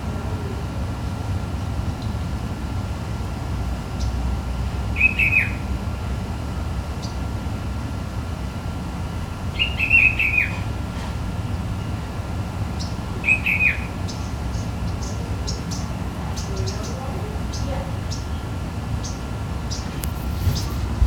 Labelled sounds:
Red-whiskered Bulbul (Pycnonotus jocosus)
- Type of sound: song